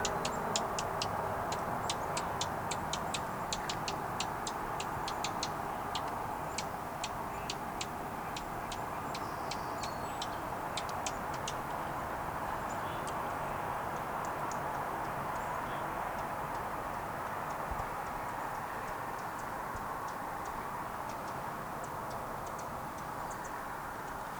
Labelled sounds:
Dark-eyed Junco (Junco hyemalis)
- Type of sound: call
- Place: Yard, Croton, New York, United States
- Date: 2021-03-20 10:30